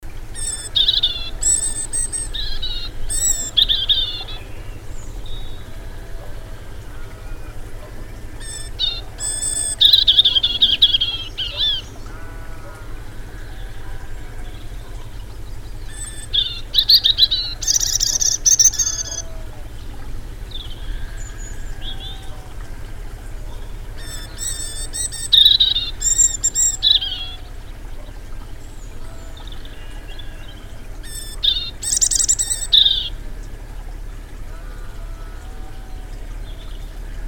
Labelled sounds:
European Robin (Erithacus rubecula)
- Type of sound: alarm call, song
- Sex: male
- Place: Dervaig, Argyll and Bute, Scotland, United Kingdom
- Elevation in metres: 0
- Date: 2013-04-19 07:12
- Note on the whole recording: Robin ... peculiar call ... mixture of song and alarm call ... not particularly happy at my presence ... parabolic ... unfiltered ... background noise from a quad bike ... initially thought it might be an equipment failure ..?